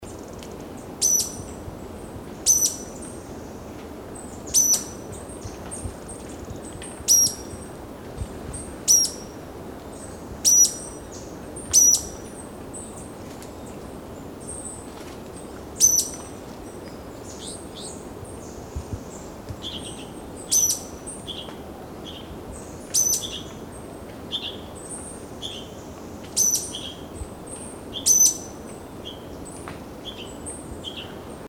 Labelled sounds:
Rufous-breasted Flycatcher (Leptopogon rufipectus)
- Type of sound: song
- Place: Cabañas San Isidro, Cosanga, Napo, Ecuador
- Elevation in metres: 2130
- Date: 2009-07-12 16:40
- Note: Natural vocalizations from a bird (I didn't note whether it was seen) in understory of subtropical forest, part of a flock